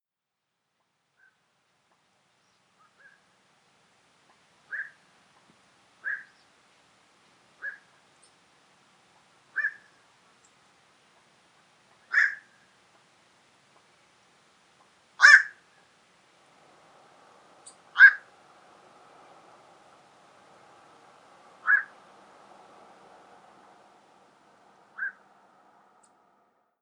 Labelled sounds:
Black-crowned Night Heron (Nycticorax nycticorax)
- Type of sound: flight call
- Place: Área Metropolitana de Sevilla (near Isla Mayor), Sevilla, Andalucía, Spain
- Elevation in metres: 0
- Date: 2018-08-07 09:14